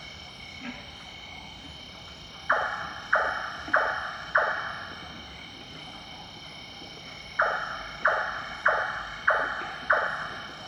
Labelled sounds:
Large-tailed Nightjar (Caprimulgus macrurus)
- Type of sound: song